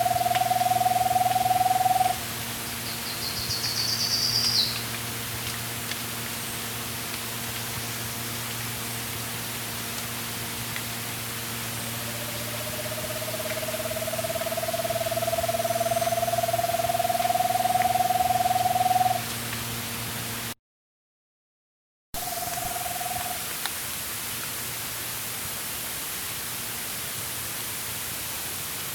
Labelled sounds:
Giant Antpitta (Grallaria gigantea)
- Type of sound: song